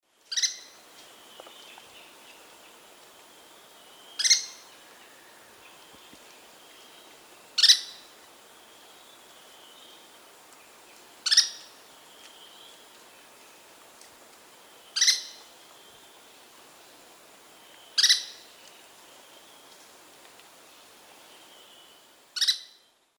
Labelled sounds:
Striped Treehunter (Thripadectes holostictus)
- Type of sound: call
- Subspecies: holostictus
- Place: Napo: 'Cabañas San Isidro', 1-2 km SW Cosanga, Ecuador
- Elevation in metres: 2100